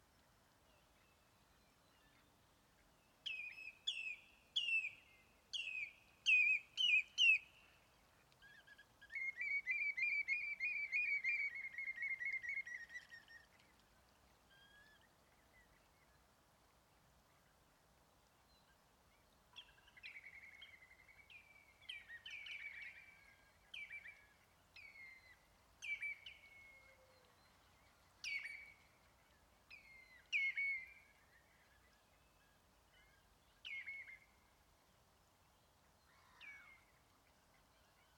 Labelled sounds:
Common Redshank (Tringa totanus)
- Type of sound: alarm call, call, song
- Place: Great Britain (near Ulverston), Cumbria, England, United Kingdom
- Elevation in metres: 20
- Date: 2023-02-11 15:30
- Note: Several redshank alarming before short song bout and more typical calls